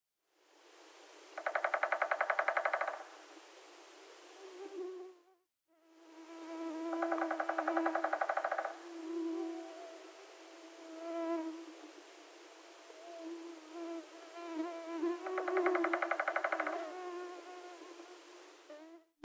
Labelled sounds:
American Three-toed Woodpecker (Picoides dorsalis)
- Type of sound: drumming
- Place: Bethel Ridge Road, WA, United States
- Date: 2012-07-21 19:00